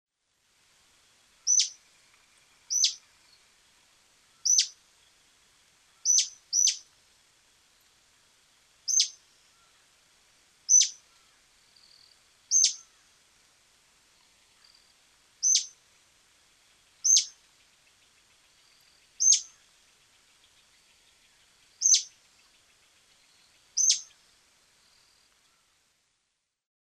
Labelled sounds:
Ochre-cheeked Spinetail (Synallaxis scutata)
- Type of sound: Song
- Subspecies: whitii
- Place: Serrania de Acambuco, Tartagal, Salta, Argentina
- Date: 2005-03-24